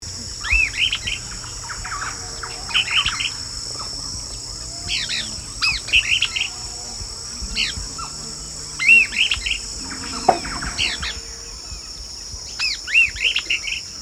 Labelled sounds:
Large Elaenia (Elaenia spectabilis)
- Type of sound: song
- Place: Brazil Fazenda Santa Tereza, Rio Pixaim, Mato Grosso, Brazil
- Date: 2009-04-14 06:20